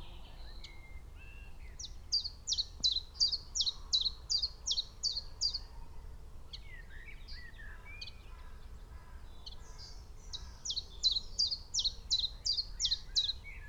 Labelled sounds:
Common Chiffchaff (Phylloscopus collybita)